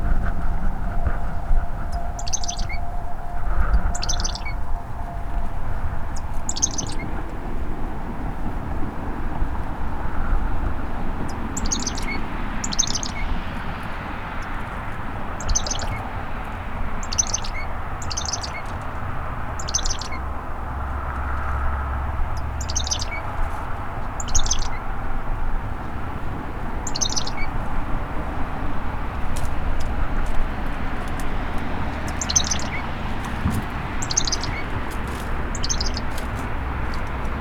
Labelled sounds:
Black-capped Chickadee (Poecile atricapillus)